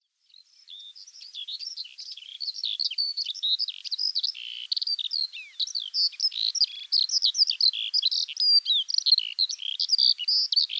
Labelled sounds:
Eurasian Skylark (Alauda arvensis)
- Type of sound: song
- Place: Kivikko, Helsinki, Uusimaa, Finland
- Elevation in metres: 20
- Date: 2020-05-06 10:45